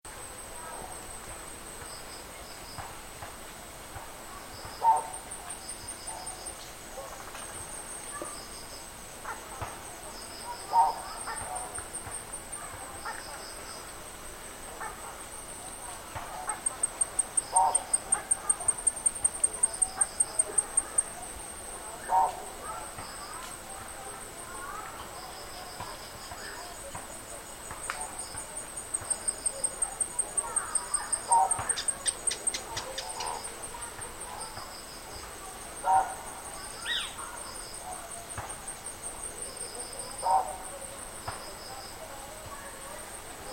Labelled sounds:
Mantanani Scops Owl (Otus mantananensis)
- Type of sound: song
- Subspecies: mantananensis
- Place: Palawan; Honda Bay, Pandan Island, Philippines
- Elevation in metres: 3
- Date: 2010-04-23
- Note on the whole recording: Previously published on AVoCet as AV10708. Certainty: 100%. ID determined by: not specifically indicated; recordist normally sees birds recorded and indicates if any question. GPS: xeno-canto